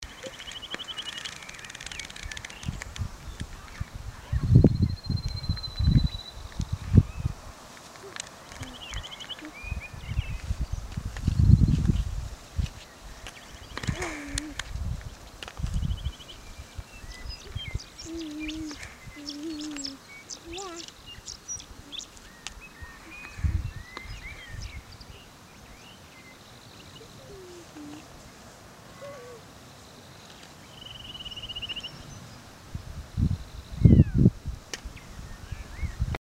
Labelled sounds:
Rufous Songlark (Cincloramphus mathewsi)
- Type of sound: call
- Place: Weston Creek, Australian Capital Territory, Australia
- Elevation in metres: 650
- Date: 2015-11-29 17:30
- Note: Greyish small to medium bird (around 25cm) conspicuously singing from a fence post and tree top. Dark bill and eye. Slightly lighter breast feathers